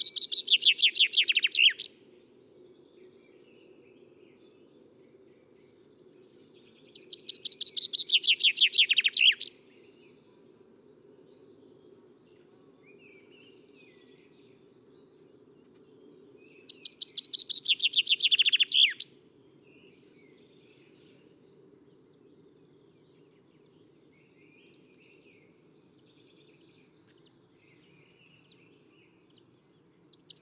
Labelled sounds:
Common Chaffinch (Fringilla coelebs)
- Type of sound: song